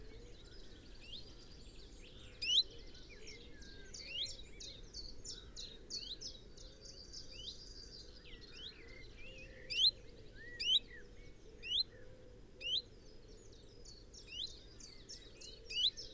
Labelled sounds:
Common Chiffchaff (Phylloscopus collybita)
- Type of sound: call, song
- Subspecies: collybita
- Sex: female, male
- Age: adult
- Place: Ryedale District (near Helperthorpe), North Yorkshire, England, United Kingdom
- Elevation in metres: 80
- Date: 2022-06-05 06:11
- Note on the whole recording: Chiffchaff call ... song ... not edited ... background noise ... female visiting nest with food ... male singing ... call ... from tree opposite